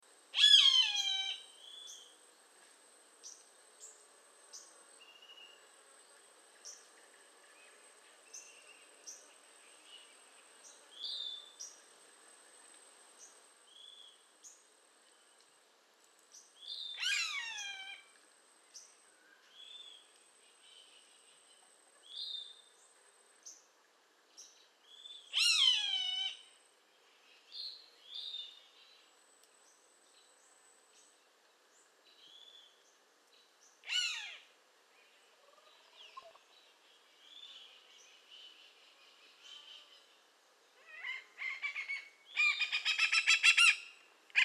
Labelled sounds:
Roadside Hawk (Rupornis magnirostris)
- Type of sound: call
- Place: RN Chuchini, Beni Department, Bolivia
- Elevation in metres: 150
- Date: 2021-11-08